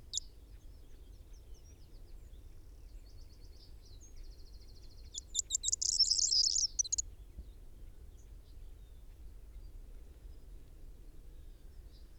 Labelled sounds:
Corn Bunting (Emberiza calandra)
- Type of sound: song